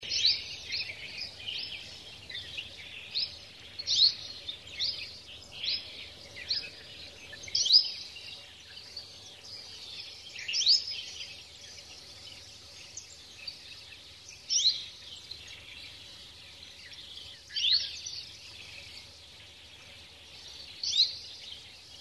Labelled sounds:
Common Rosefinch (Carpodacus erythrinus)
- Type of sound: call
- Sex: female
- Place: Pale-Velsao, Goa, India
- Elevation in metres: 10
- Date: 2015-01-05 08:00